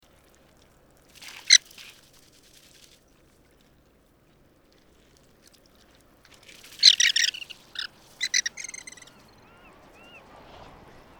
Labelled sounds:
Black Turnstone (Arenaria melanocephala)
- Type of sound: call
- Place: Ediz Hook, Clallam Co., Washington, United States
- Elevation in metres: 0
- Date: 2012-09-08 08:00
- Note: calls from a lone individual flushing in front of me, along a gravely beach